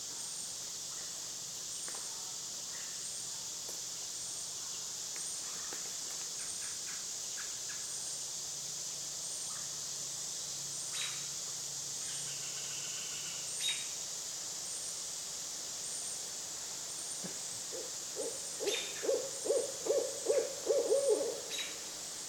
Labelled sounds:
Barred Owl (Strix varia)
- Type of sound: call